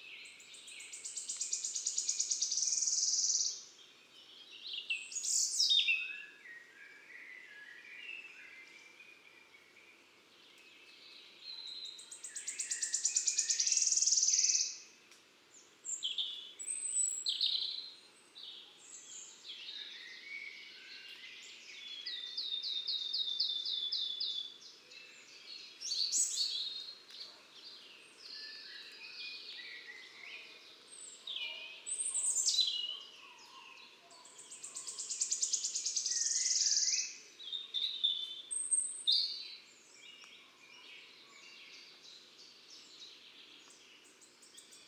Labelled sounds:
Wood Warbler (Phylloscopus sibilatrix)
- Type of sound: song